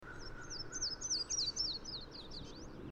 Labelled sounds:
Yellow-throated Warbler (Setophaga dominica)
- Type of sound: call, song
- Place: Holly Springs, Marshall County, Mississippi, United States
- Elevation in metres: 130
- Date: 2016-03-25 08:30
- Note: Singing in trees adjacent to spring fed lake. At least 2 birds heard singing